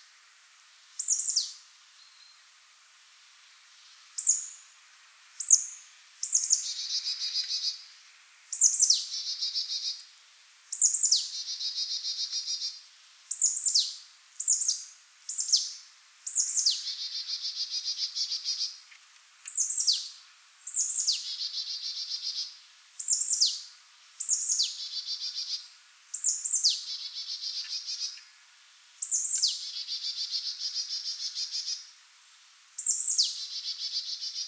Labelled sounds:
Marsh Tit (Poecile palustris)